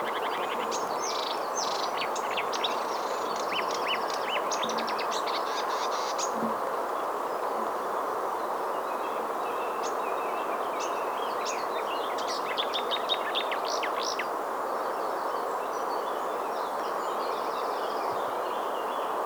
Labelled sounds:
Marsh Warbler (Acrocephalus palustris)
- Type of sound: song